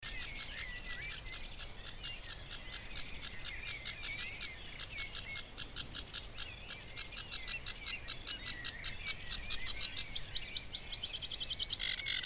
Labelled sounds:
Sedge Warbler (Acrocephalus schoenobaenus)
- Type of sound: song
- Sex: male
- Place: Dervaig, Argyll and Bute, Scotland, United Kingdom
- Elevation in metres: 0
- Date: 2011-05-02 09:45
- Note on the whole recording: Sedge warbler singing in a reedbed ... grasshopper warbler nearby ... open mics